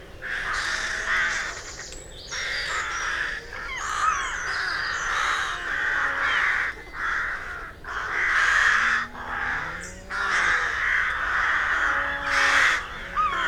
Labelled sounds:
Rook (Corvus frugilegus)